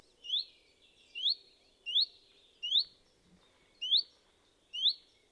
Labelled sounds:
Common Chiffchaff (Phylloscopus collybita)
- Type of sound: call
- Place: Mons, Hainaut, Wallonie, Belgium
- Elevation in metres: 80
- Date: 2020-05-17 09:00